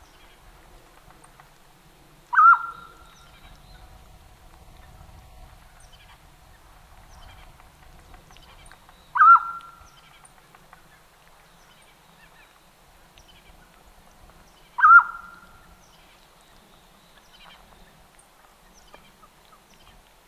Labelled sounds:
Mountain Quail (Oreortyx pictus)